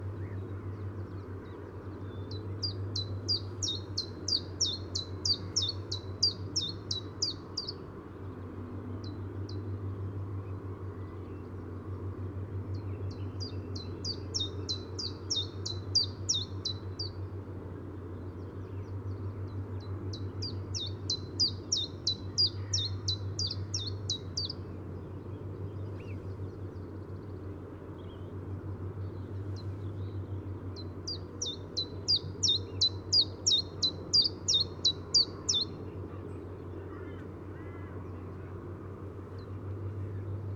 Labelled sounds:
Common Chiffchaff (Phylloscopus collybita)
- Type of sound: song
- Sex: male
- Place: Fareham District (near Warsash), Hampshire, England, United Kingdom
- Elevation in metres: 0
- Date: 2014-03-31 07:54
- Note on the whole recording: Chiffchaff song ... high pass filter used ... parabolic ... background noise